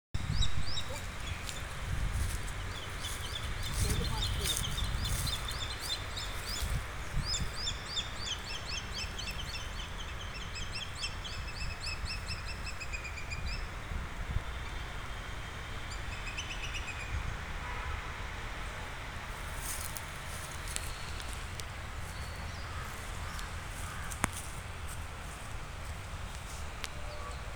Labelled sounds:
Booted Eagle (Hieraaetus pennatus)
- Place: Lalbagh Botanical Gardens, Bangalore Urban, Karnataka, India
- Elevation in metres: 950
- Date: 2024-01-28 08:30
- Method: in the hand
- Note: A pair of Booted Eagles were soaring and being mobbed by a Crow and Black Kites